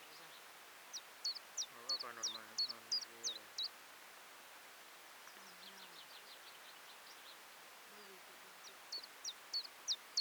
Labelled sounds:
Common Chiffchaff (Phylloscopus collybita)
- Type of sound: song